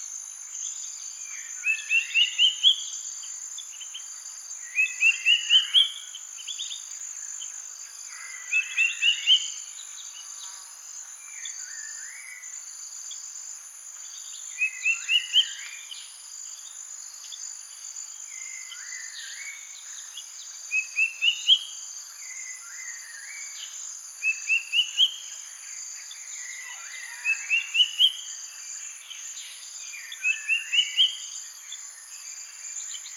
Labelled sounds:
Square-tailed Drongo-Cuckoo (Surniculus lugubris)
- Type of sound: song